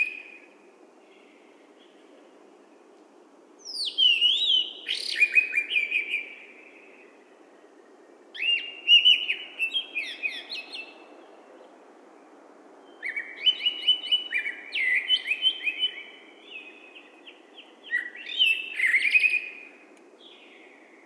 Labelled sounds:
Chinese Blackbird (Turdus mandarinus)
- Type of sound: dawn song